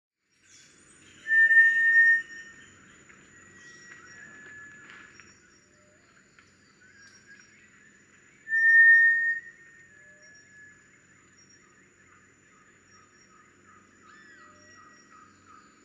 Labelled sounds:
Cinereous Tinamou (Crypturellus cinereus)
- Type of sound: song
- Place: Peperpot, Commewijne, Suriname
- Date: 2007-03-14